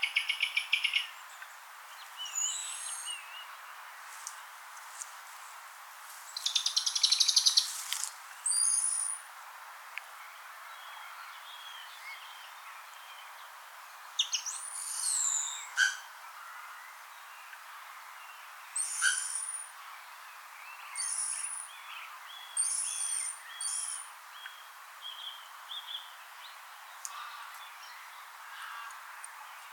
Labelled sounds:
Song Thrush (Turdus philomelos)
- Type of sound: song